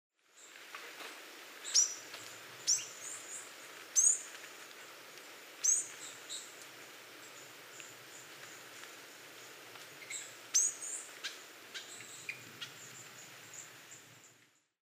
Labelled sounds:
Flame-crested Tanager (Loriotus cristatus)
- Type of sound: call
- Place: Paraibuna, São Paulo, Brazil
- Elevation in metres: 800
- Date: 2013-07-06 08:30
- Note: Mixed-flock birds, montane evergreen